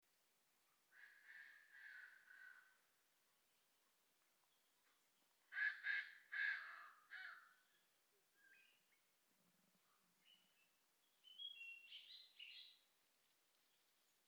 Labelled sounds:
Koklass Pheasant (Pucrasia macrolopha)
- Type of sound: song
- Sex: male
- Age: adult
- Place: 天目山, Hang Zhou Shi, Zhe Jiang Sheng, China
- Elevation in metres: 900
- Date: 2020-08-09 5:51